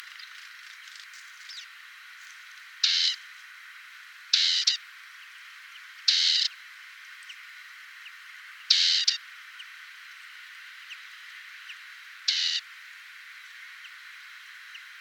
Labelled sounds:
Dartford Warbler (Curruca undata)
- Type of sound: call
- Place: Arrondissement de Brive-la-Gaillarde (near Brive-la-Gaillarde), Correze, Nouvelle-Aquitaine, France
- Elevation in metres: 110
- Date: 2022-11-06 11:00